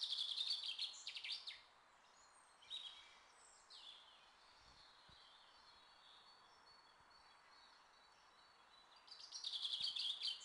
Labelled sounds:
Common Chaffinch (Fringilla coelebs)